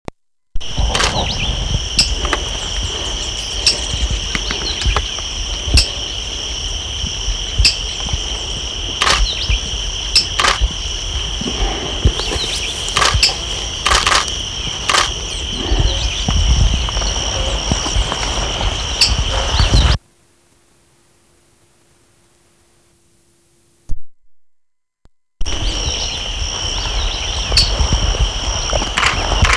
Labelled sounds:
Maranon Crescentchest (Melanopareia maranonica)
- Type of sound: call
- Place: Tamborapa, Cajamarca, Peru
- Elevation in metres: 765
- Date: 2008-07-03 07:39